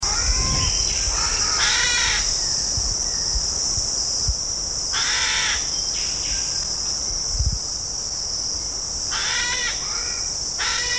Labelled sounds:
New Caledonian Crow (Corvus moneduloides)
- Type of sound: alarm call, call, song
- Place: Parc Provincial de La Riviere bleue, New Caledonia, France
- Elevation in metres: 550
- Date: 1998-12-12 09:00